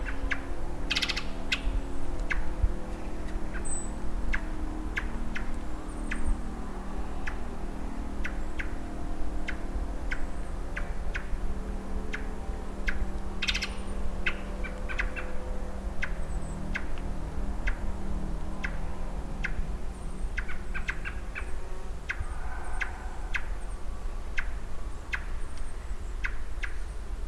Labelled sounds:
Varied Thrush (Ixoreus naevius)
- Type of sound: call
- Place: Nixon Creek, Cowichan Lake, Vancouver Island, British Columbia, Canada
- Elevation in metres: 170
- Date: 2012-08-02
- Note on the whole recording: rattle calls and chup calls from agitated adult male